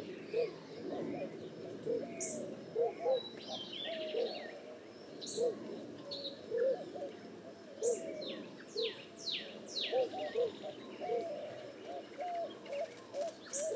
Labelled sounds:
Russet-crowned Motmot (Momotus mexicanus)